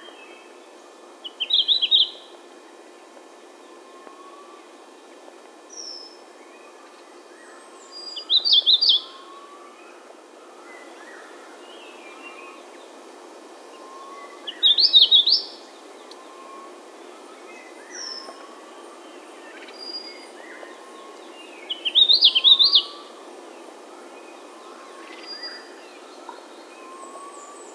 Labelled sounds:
Whistler's Warbler (Phylloscopus whistleri)
- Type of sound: song